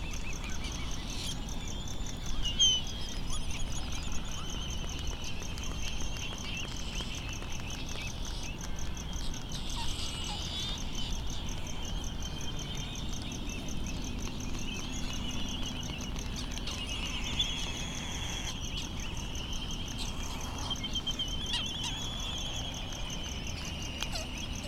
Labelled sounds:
Laysan Albatross (Phoebastria immutabilis)